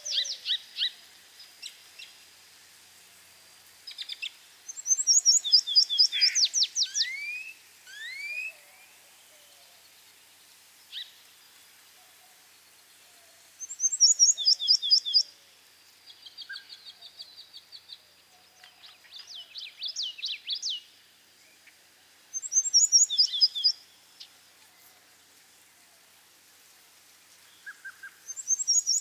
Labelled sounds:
Morelet's Seedeater (Sporophila morelleti)
- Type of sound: song